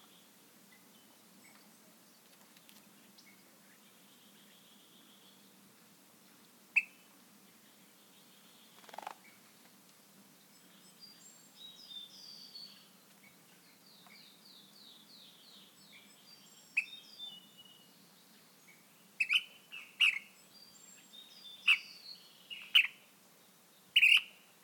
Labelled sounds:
Ash-throated Flycatcher (Myiarchus cinerascens)
- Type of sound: call